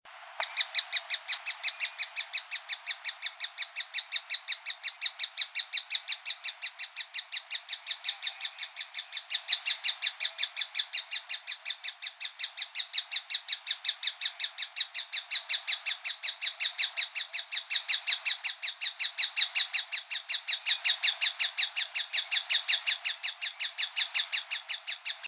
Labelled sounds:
Mouse-colored Tapaculo (Scytalopus speluncae)
- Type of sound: song
- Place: Estrada das Agulhas Negras, Parque Nacional Itatiaia, Itamonte, Minas Gerais, Brazil
- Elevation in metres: 1900
- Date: 1999-10-18 00:00